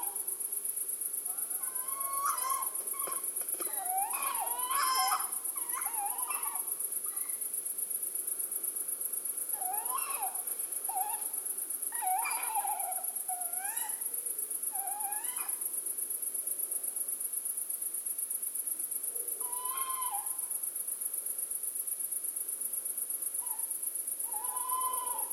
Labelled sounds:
Tawny Owl (Strix aluco)
- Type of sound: call